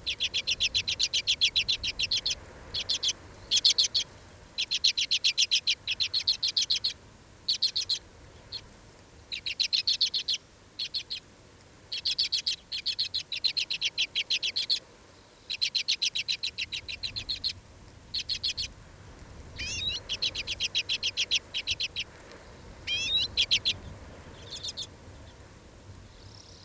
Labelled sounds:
Arctic Redpoll (Acanthis hornemanni)